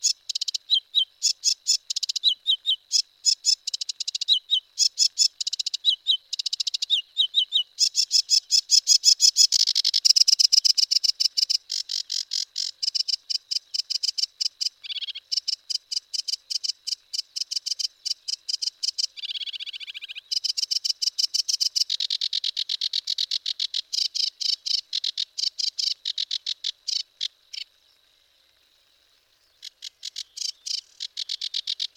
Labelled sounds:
Sedge Warbler (Acrocephalus schoenobaenus)
- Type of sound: song
- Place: Saint-Côme-du-Mont, Manche, Normandie, France
- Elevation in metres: 0
- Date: 2019-04-24 07:00
- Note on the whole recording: Tascam DR05 and Wildtronics parabole. Techno bird